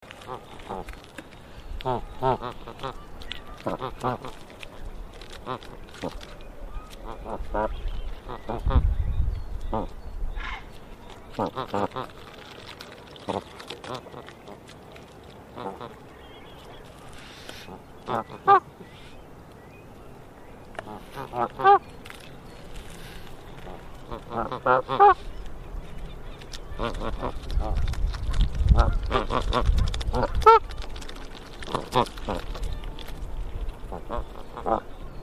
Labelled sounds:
Canada Goose (Branta canadensis)
- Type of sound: call
- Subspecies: canadensis
- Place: Walthamstow Reservoirs, London, United Kingdom
- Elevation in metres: 5
- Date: 2009-03-07 08:45